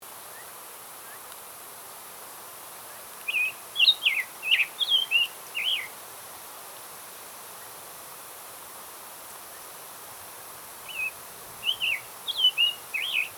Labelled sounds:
Summer Tanager (Piranga rubra)
- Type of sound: song
- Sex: male
- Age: adult
- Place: Date Creek Ranch (Private), Yavapai County, Arizona, United States
- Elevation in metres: 900
- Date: 2022-04-17 06:30
- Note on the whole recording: About 10m away in desert riparian with many large cottonwoods